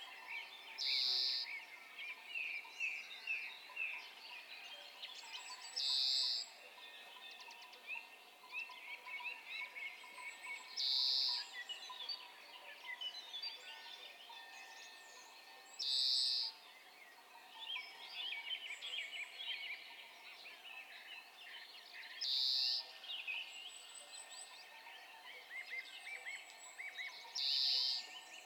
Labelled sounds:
European Greenfinch (Chloris chloris)